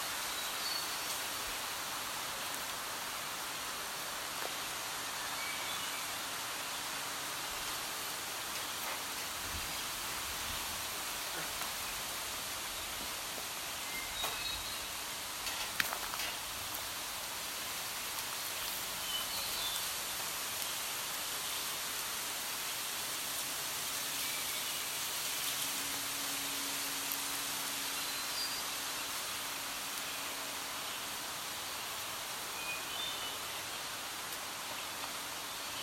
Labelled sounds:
Hermit Thrush (Catharus guttatus)
- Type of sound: song
- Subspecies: faxoni
- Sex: male
- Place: Curtis S. Read Scout Reservation, Brant Lake, New York, United States
- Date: 2019-07-27 12:30
- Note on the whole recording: Distant